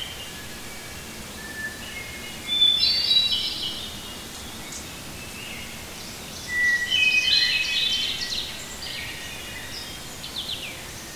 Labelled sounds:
Hermit Thrush (Catharus guttatus)